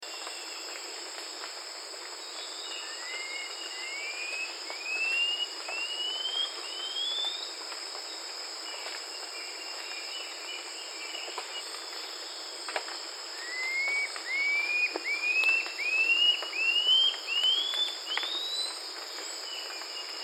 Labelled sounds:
Common Scale-backed Antbird (Willisornis poecilinotus)
- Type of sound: song
- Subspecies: griseiventris
- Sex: male
- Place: Machadinho d'Oeste, Rondônia, Brazil
- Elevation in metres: 120
- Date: 2014-01-28 10:00